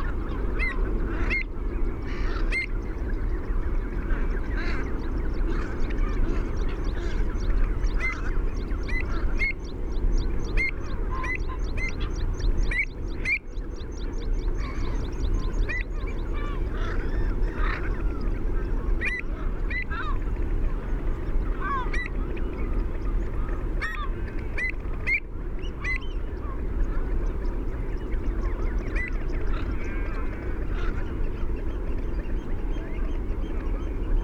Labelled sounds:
Pied Avocet (Recurvirostra avosetta)
- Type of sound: call